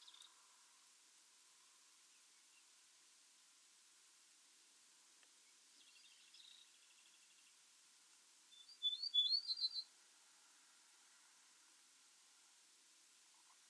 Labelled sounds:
Ortolan Bunting (Emberiza hortulana)
- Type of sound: song